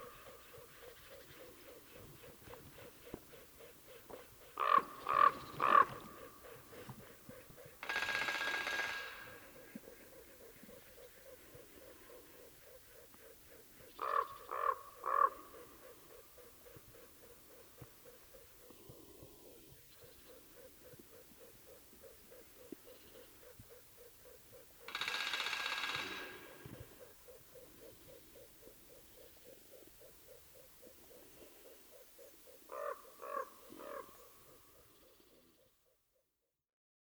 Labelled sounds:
Northern Raven (Corvus corax)
- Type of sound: flight call